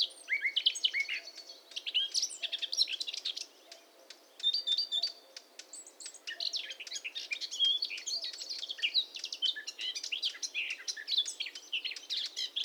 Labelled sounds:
Eurasian Blackcap (Sylvia atricapilla)
- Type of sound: song